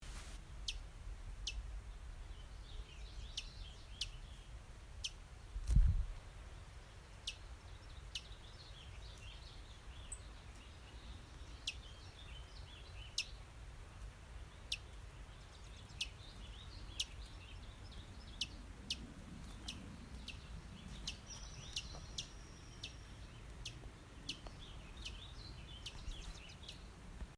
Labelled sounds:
Slate-colored Fox Sparrow (Passerella schistacea)
- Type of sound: alarm call, call
- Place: Chicken Creek, Pine Forest Range, Humboldt County, Nevada, United States
- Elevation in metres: 2100
- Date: 2016-06-12 09:30